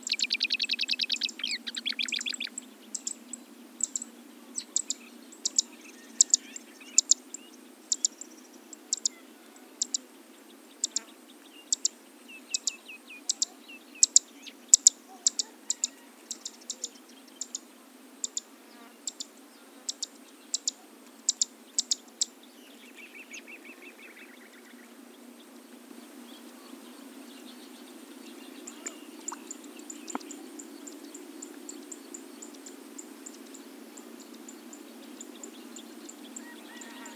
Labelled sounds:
Zitting Cisticola (Cisticola juncidis)